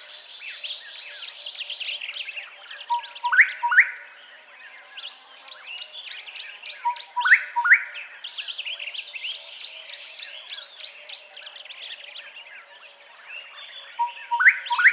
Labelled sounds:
Gorgeous Bushshrike (Telophorus viridis)
- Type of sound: song